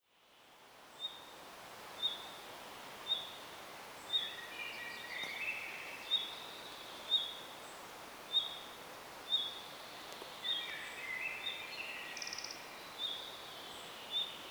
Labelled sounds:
Red-breasted Flycatcher (Ficedula parva)
- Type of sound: alarm call, call
- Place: Altja, Haljala Parish, Lääne-Viru maakond, Estonia
- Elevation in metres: 40
- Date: 2020-06-14 21:00